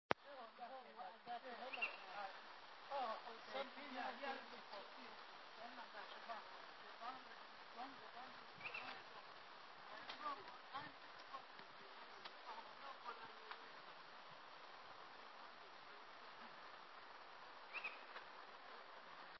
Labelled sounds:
Eurasian Golden Oriole (Oriolus oriolus)
- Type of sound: call
- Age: juvenile
- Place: Hérouville-Saint-Clair, Calvados, Normandie, France
- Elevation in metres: 10
- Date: 2018-08-09 22:30
- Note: Tawny owl ?